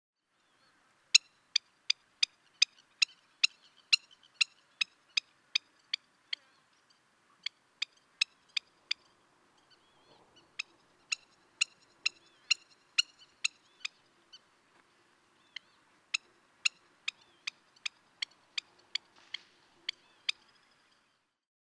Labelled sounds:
Spur-winged Lapwing (Vanellus spinosus)
- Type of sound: call
- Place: Bilen Lodge area, Ethiopia
- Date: 2015-12-06 16:00